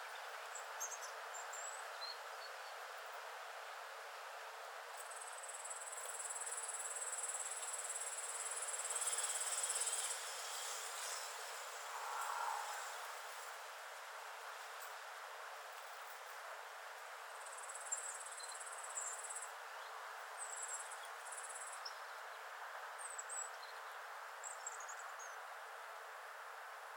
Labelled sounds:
European Robin (Erithacus rubecula)
- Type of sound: song
- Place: Bobingen / Schwettinger -in Bayern, Germany
- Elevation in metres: 516
- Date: 2019-09-30